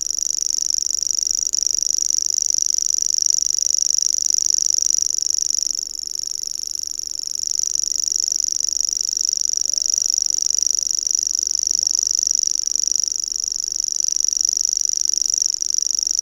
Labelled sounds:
Common Grasshopper Warbler (Locustella naevia)
- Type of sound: song